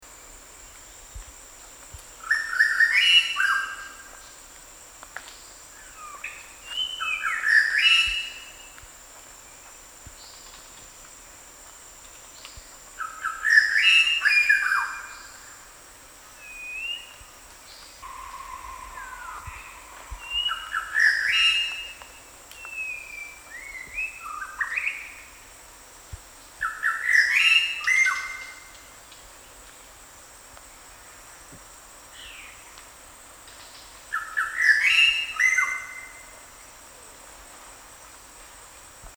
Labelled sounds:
Greater Racket-tailed Drongo (Dicrurus paradiseus)
- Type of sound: song
- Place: Khotigao, Uttara Kannada, Goa, India
- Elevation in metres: 110
- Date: 2016-05-29 09:00